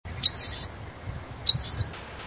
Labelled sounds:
Rock Wren (Salpinctes obsoletus)
- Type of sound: alarm call
- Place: Box Canyon Road, Continental, Arizona, United States
- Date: 2004-05-03